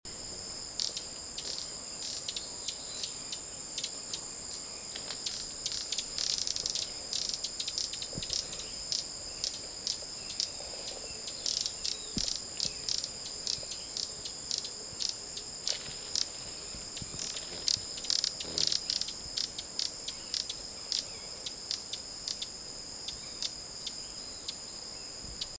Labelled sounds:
Black-throated Mango (Anthracothorax nigricollis)
- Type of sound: call
- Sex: male
- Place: Caño Lagunilla - Morelia, Caquetá, Colombia
- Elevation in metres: 240
- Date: 2021-12-12 16:00